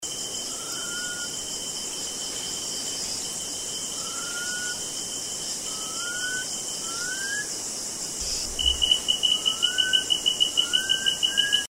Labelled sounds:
Finsch's Rufous Thrush (Stizorhina finschi)
- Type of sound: song
- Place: Ashanti Forest Region, Ghana
- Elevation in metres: 300
- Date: 2010-03-05
- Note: Singing from thick understory